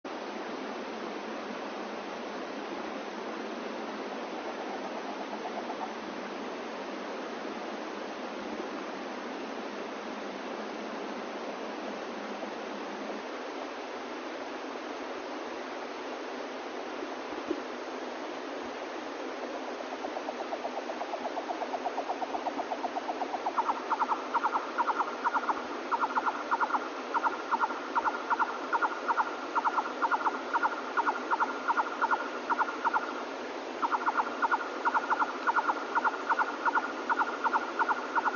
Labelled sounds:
Red-necked Nightjar (Caprimulgus ruficollis)
- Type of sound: song
- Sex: male
- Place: dehesa tornero, coria del río, sevilla, andalucía, Spain
- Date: 2015-06-24
- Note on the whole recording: Forest with open area near it. Filtered by my friend Jesús López. Bosque con áreas abiertas cerca. Filtrado por mi amigo Jesús López sin quien estos archivos no se hubieran podido subir